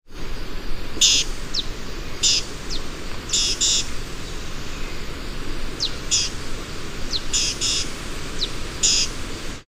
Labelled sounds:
Rufescent Prinia (Prinia rufescens)
- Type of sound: song
- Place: Nine Mile south transect, Alaungdaw Kathapa National Park, Myanmar
- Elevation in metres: 550
- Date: 2006-09-17 09:57